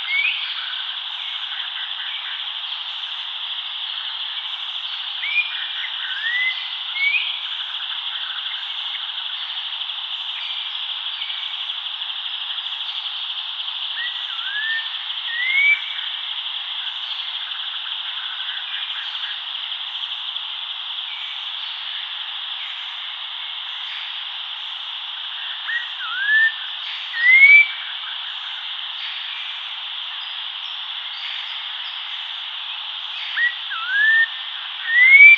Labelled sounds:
Tanzanian Illadopsis (Illadopsis distans)